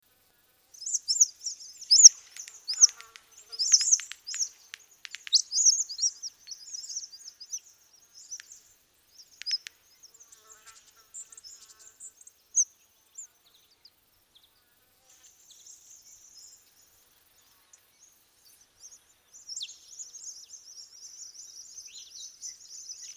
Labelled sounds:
New Holland Honeyeater (Phylidonyris novaehollandiae)
- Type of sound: call, bill snap
- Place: Barren Grounds Nature Reserve, New South Wales, Australia
- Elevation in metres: 600
- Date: 2016-01-11 09:00